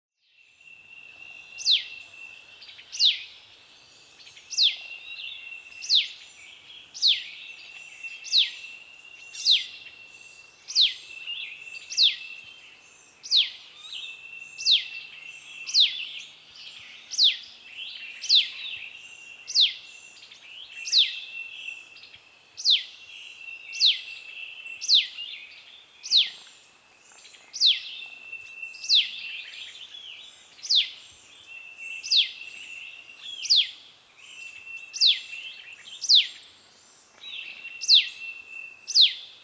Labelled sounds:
Hutton's Vireo (Vireo huttoni)
- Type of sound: song
- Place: Lost Maples State Natural Area, Texas, United States
- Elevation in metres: 700
- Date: 2012-04-09 08:13